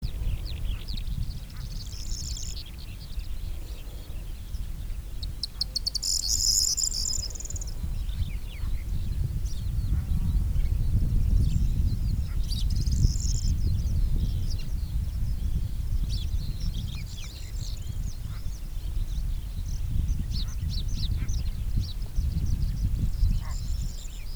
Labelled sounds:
Corn Bunting (Emberiza calandra)
- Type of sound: song
- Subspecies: buturlini
- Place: Jizzakh District, Jizzakh Province, Uzbekistan
- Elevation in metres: 300
- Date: 2014-05-07 08:00